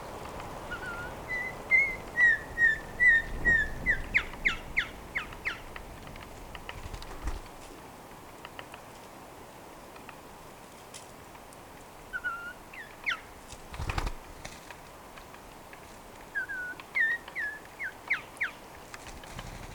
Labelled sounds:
Siberian Jay (Perisoreus infaustus)
- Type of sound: song
- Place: Lavskrikeleden, Fulufjällets nationalpark, Älvdalen, Dalarna, Sweden
- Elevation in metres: 750
- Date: 2021-03-09 09:01